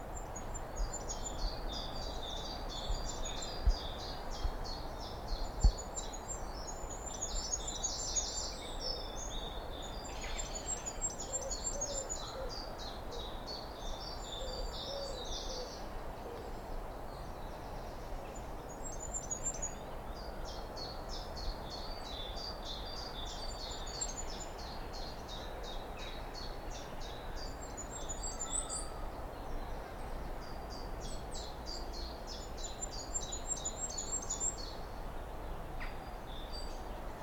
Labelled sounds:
Goldcrest (Regulus regulus)
- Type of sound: song